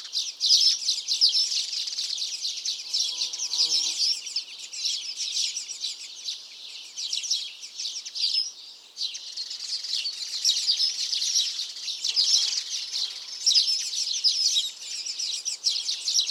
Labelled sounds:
Spanish Sparrow (Passer hispaniolensis)